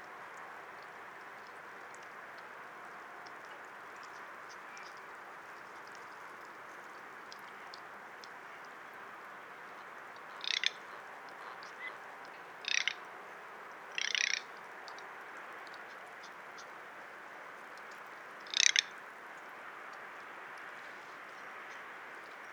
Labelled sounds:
Garganey (Spatula querquedula)
- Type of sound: call